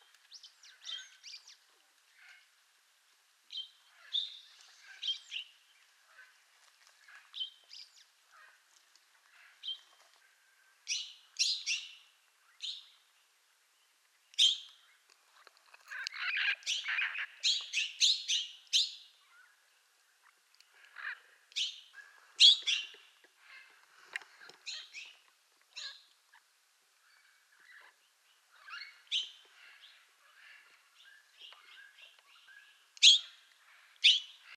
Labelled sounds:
Mexican Jay (Aphelocoma wollweberi)
- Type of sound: call